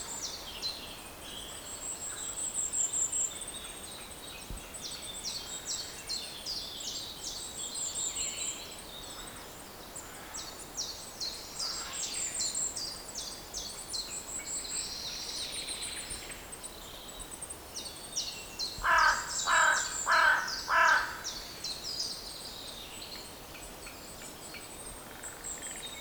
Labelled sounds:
Carrion Crow (Corvus corone)
- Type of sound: call